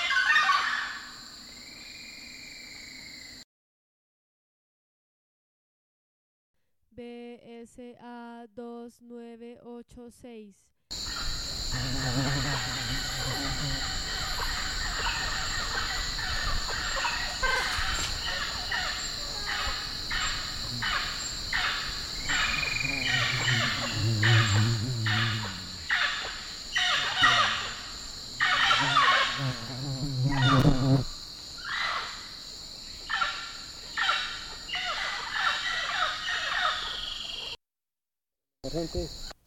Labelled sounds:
Southern Mealy Amazon (Amazona farinosa)